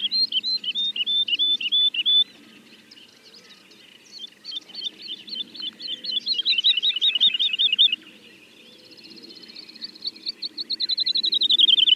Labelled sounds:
Woodlark (Lullula arborea)
- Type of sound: song